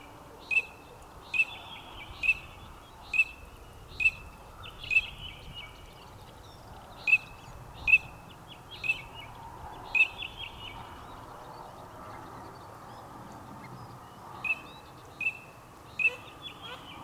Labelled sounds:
Eurasian Teal (Anas crecca)
- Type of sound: call